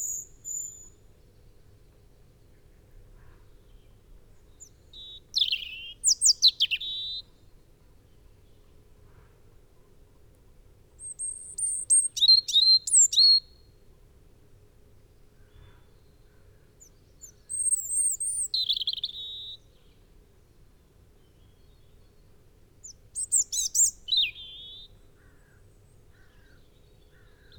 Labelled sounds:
European Robin (Erithacus rubecula)
- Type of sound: song